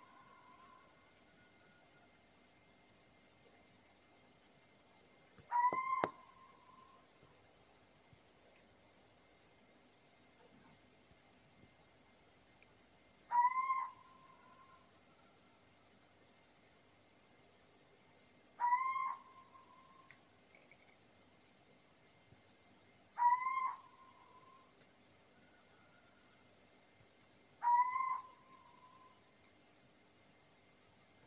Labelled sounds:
Little Owl (Athene noctua)
- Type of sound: song